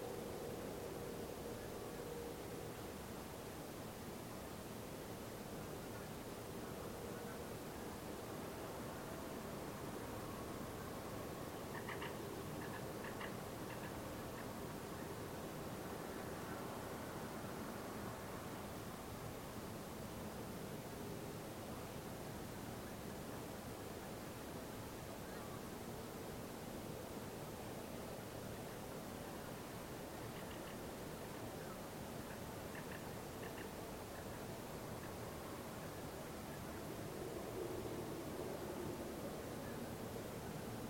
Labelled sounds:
Common Moorhen (Gallinula chloropus)